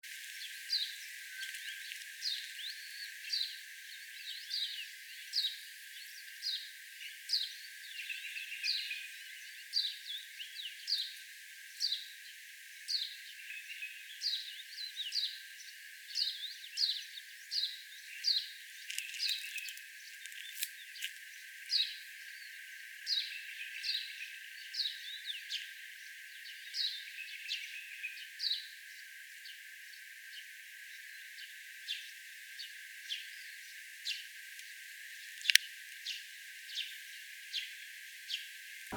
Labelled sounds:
House Sparrow (Passer domesticus)
- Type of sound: call
- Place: Tashkent, Tashkent Province, Uzbekistan
- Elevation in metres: 440
- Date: 2014-05-06 06:00